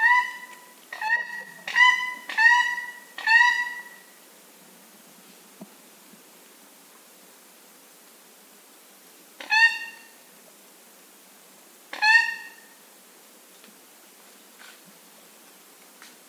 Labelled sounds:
Plate-billed Mountain Toucan (Andigena laminirostris)